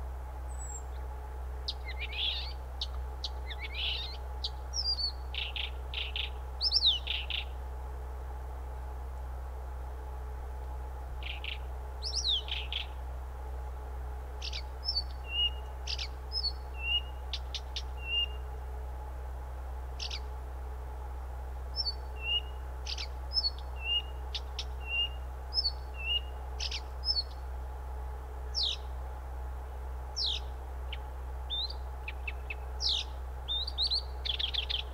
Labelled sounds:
Blyth's Reed Warbler (Acrocephalus dumetorum)